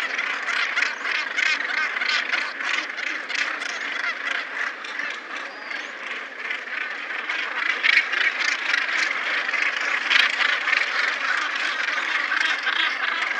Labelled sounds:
Northern Gannet (Morus bassanus)
- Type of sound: call